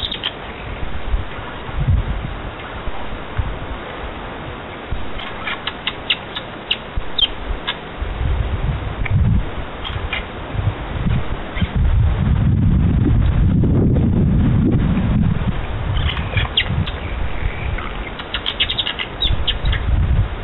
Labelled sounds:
Buffy Hummingbird (Leucippus fallax)
- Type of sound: song